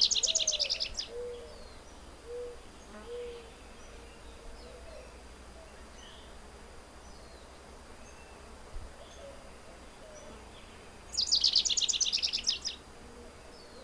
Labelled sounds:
Rufous-crowned Sparrow (Aimophila ruficeps)
- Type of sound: song